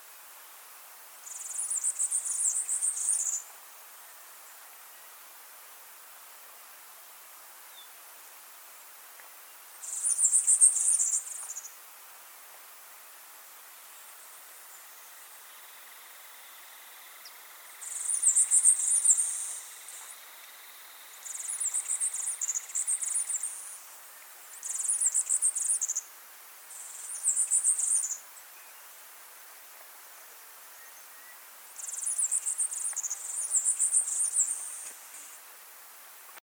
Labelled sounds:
Slaty Finch (Haplospiza rustica)
- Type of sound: song